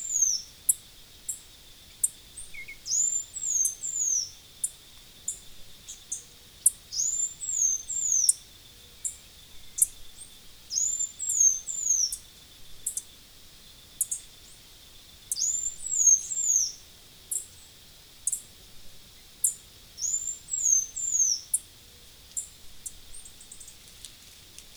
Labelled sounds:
Half-collared Sparrow (Arremon semitorquatus)